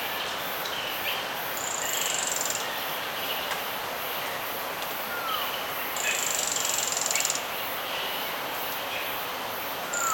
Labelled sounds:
Swynnerton's Robin (Swynnertonia swynnertoni)